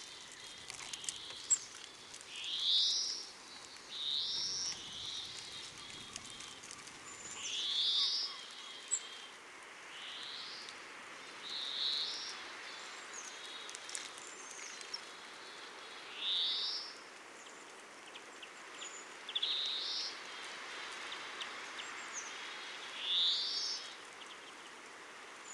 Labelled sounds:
European Greenfinch (Chloris chloris)
- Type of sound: call